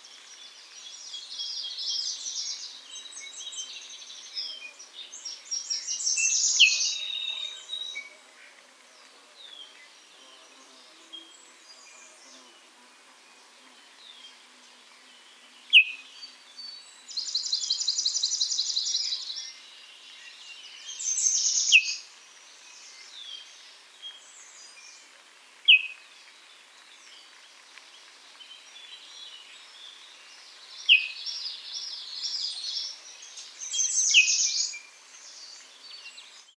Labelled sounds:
Baltimore Oriole (Icterus galbula)